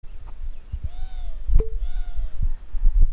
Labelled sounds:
Eurasian Collared Dove (Streptopelia decaocto)
- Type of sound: flight call
- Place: lora del río, sevilla, andalucía, Spain
- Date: 2014-01-15
- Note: Flying calls. mediterranean mixed forest with bush too. Llamadas de vuelo. Por desgracia el animal estaba demasiado lejos de mí y no pude captar mejor el sonido. Bosque mediterráneo de olivos, pinos y encinas juntos con matorral abundante de mirto, jara y otras especies